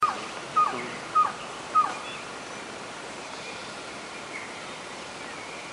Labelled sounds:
Mountain Trogon (Trogon mexicanus)
- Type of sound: song
- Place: La Alberca, Uruapan, Michoacán, Mexico
- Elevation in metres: 2100
- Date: 2013-06-02 08:30